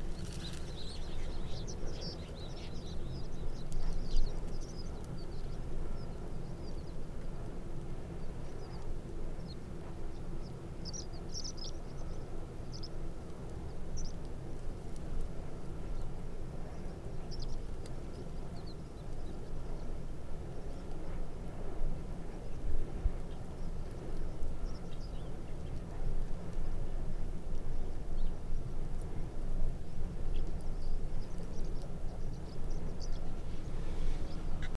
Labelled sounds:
Grey-crowned Rosy Finch (Leucosticte tephrocotis)